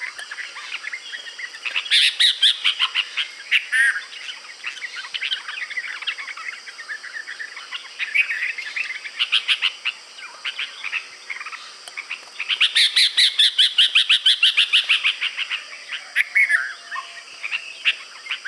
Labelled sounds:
Red-vented Bulbul (Pycnonotus cafer)
- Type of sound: alarm call